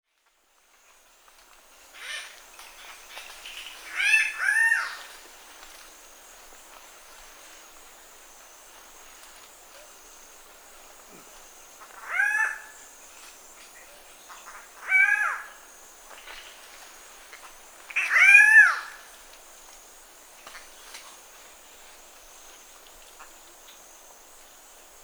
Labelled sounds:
Guianan Cock-of-the-rock (Rupicola rupicola)
- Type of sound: canto
- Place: Aldeia Mari-Mari, Brazil
- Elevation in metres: 75
- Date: 2018-11-17 16:15
- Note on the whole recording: Lek